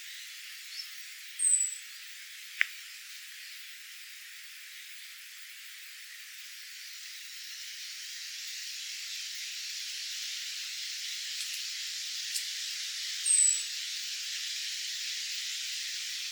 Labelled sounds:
European Robin (Erithacus rubecula)